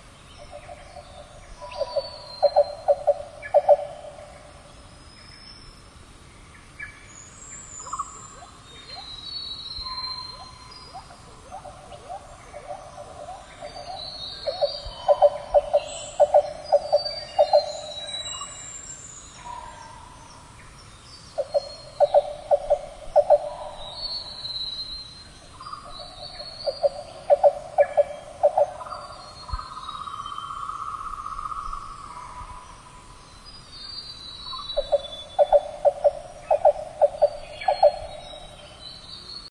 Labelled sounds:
Black-banded Barbet (Psilopogon javensis)
- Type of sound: call